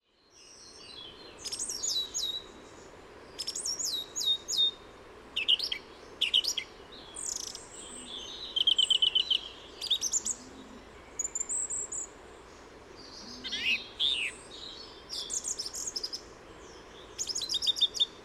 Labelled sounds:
Song Thrush (Turdus philomelos)
- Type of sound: Song at dusk
- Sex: male
- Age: adult
- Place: Sisalde, Ames, A Coruña, Galicia, Spain
- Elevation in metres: 30
- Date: 2024-02-12 19:00
- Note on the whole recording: 49 dB (ISO/ITU) HPF 300 Hz